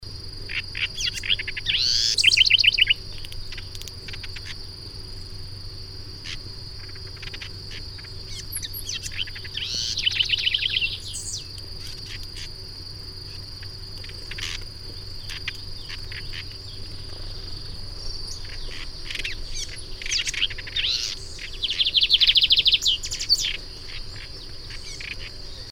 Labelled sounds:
House Wren (Troglodytes aedon)
- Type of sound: song
- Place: Cunha. Sítio Paraitinga, Brazil
- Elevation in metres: 850
- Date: 2006-01-02 06:15
- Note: Farmland - three birds, chasing each other